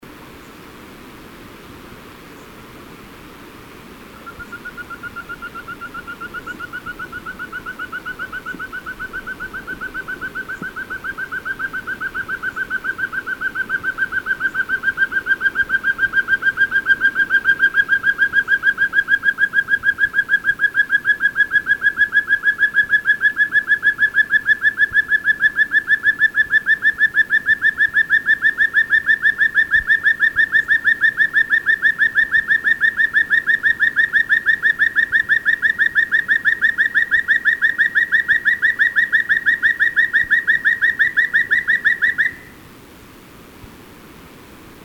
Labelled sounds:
Barred Antthrush (Chamaeza mollissima)
- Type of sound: song
- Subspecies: mollissima
- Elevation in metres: 2100
- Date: 1991-12-18